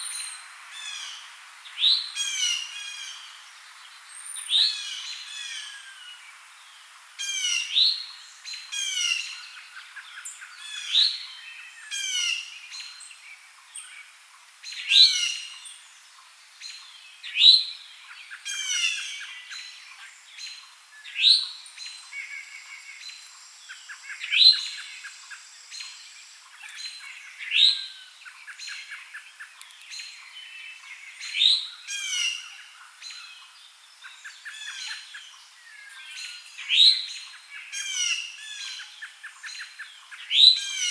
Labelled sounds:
Blue Jay (Cyanocitta cristata)
- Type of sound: call
- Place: Hendrix Habitat - Fairview, Williamson County, Tennessee, United States
- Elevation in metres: 260
- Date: 2020-05-26 07:30
- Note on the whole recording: Recorded on AudioMoth 1.1.0 Two main birds, one possibly a hawk (maybe 2 or 3 of them) and another high-pitched unknown bird